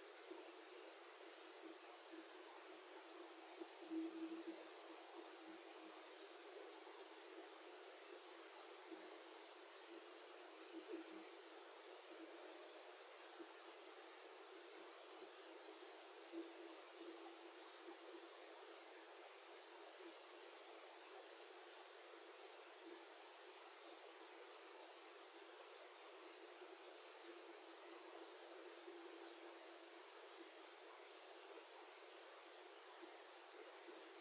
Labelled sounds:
Long-tailed Tit (Aegithalos caudatus)
- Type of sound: call